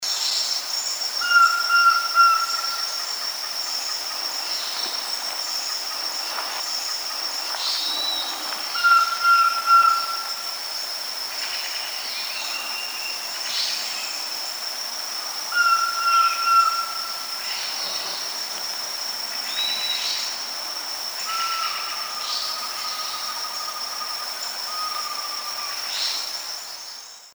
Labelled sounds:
East Brazilian Pygmy Owl (Glaucidium minutissimum)
- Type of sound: Song and aggressive calls
- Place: Reserva Biológica de Sooretama, ES, Brazil
- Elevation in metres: 60
- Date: 1999-04-27 07:21